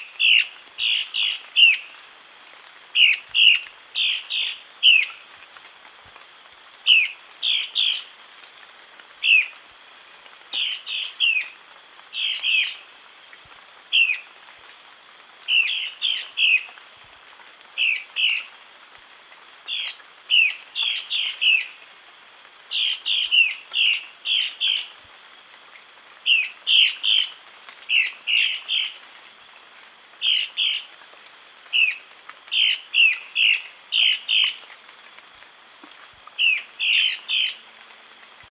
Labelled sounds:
Parker's Antbird (Cercomacroides parkeri)
- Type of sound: call